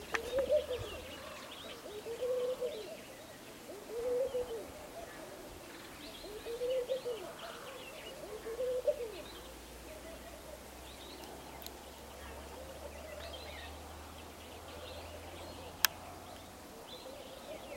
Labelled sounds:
Laughing Dove (Spilopelia senegalensis)
- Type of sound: song
- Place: Grahamstown, Western District, Eastern Cape, South Africa
- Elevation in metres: 650
- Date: 2015-01-24 05:00
- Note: Birds heard calling during the dawn chorus in a suburban garden